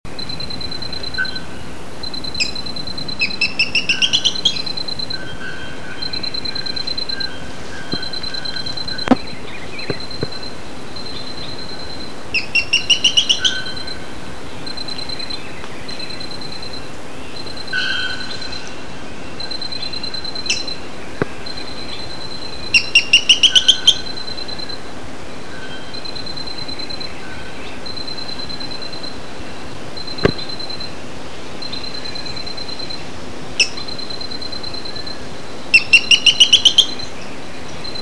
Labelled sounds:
Brown-breasted Bamboo Tyrant (Hemitriccus obsoletus)
- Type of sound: song?
- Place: Parque Estadual Intervales, SP, Brazil